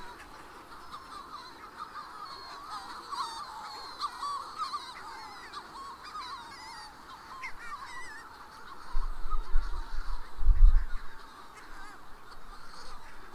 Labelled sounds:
Manx Shearwater (Puffinus puffinus)